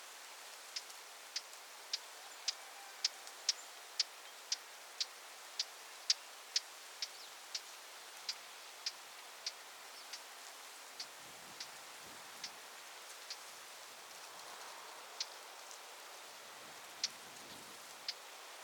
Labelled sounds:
Eurasian Blackcap (Sylvia atricapilla)
- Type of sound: alarm call
- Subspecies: gularis
- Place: Cachaco, Ribeira Brava, Cape Verde
- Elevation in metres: 800
- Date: 2022-03-08 10:00